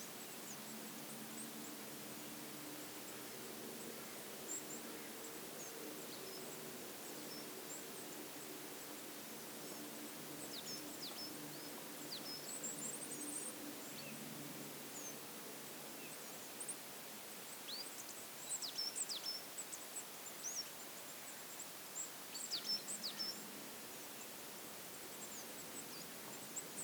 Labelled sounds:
Coal Tit (Periparus ater)
- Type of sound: call